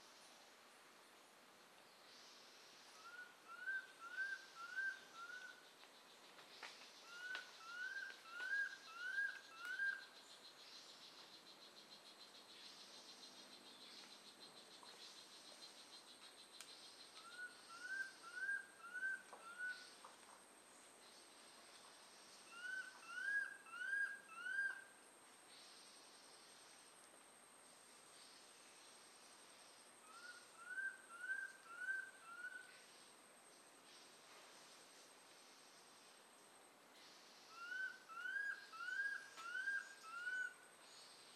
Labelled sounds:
Laughing Falcon (Herpetotheres cachinnans)
- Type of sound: call
- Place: Puerto Viejo (near Puerto Viejo de Sarapiqui), Sarapiqui, Heredia Province, Costa Rica
- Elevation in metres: 80
- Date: 2024-01-02 07:30